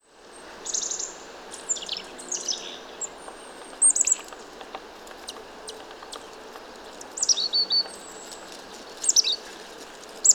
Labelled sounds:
Carolina Chickadee (Poecile carolinensis)
- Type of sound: call
- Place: Salford Township (near Telford), Montgomery County, Pennsylvania, United States
- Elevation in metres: 90
- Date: 2020-02-26 15:17
- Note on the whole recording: Spirited interaction between a pair of chickadees